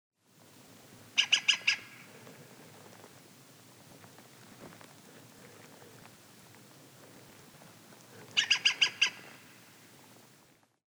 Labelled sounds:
European Green Woodpecker (Picus viridis)
- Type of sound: call
- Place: Söderfors area, Sweden
- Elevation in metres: 50
- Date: 2012-01-28 16:00
- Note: It repeated this call for a while at dusk, while high up in an aspen